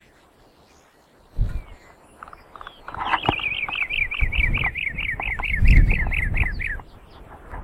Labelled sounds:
Brown-crowned Tchagra (Tchagra australis)
- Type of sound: call
- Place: Klerksdorp, Southern DC, North West, South Africa
- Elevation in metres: 1400
- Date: 2013-11-30 14:30